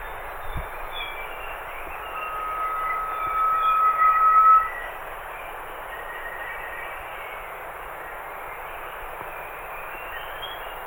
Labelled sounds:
Black-crowned Pitta (Erythropitta ussheri)
- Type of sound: song
- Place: Borneo Rainforest Lodge, Danum Valley, Sabah, Borneo, Malaysia
- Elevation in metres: 170
- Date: 2015-11-09 08:30